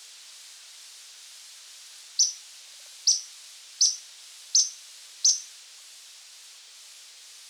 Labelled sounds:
Spotted Tody-Flycatcher (Todirostrum maculatum)
- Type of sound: song
- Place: Rio Araguaia, Parque Estadual do Cantão, Pium, Tocantins, Brazil
- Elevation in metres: 160
- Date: 2000-01-15 11:22
- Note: DCB 299-10b